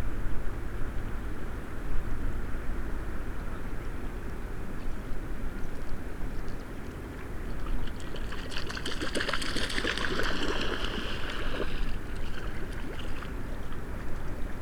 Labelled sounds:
Greylag Goose (Anser anser)